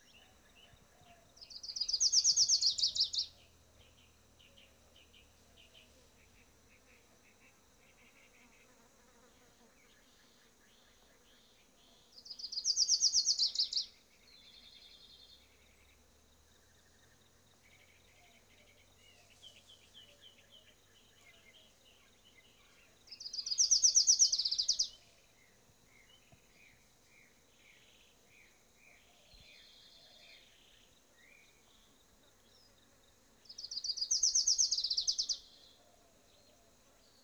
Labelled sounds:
Lucy's Warbler (Leiothlypis luciae)
- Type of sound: song
- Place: Hereford, United States
- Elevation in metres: 1300
- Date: 1991-05-25 15:00